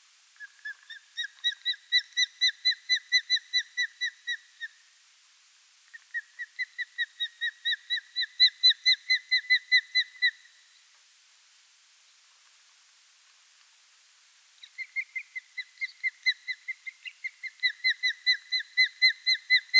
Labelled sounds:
Western Osprey (Pandion haliaetus)
- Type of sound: call